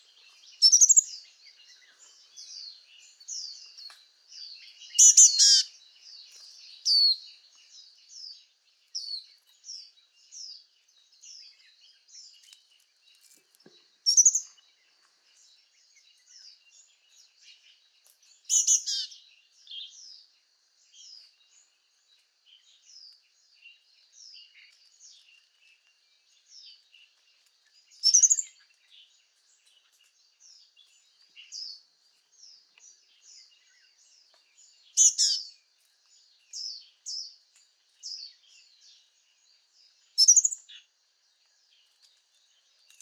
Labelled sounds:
White-bellied Erpornis (Erpornis zantholeuca)
- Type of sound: call
- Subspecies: griseiloris
- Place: Pak Sha O, Sai Kung District, New Territories, Hong Kong, China
- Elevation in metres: 70
- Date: 2019-11-17 08:00
- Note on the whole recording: Foraging bird in evergreen broadleaf secondary woodland. Normalised, 8dB NR 12dB HP 800Hz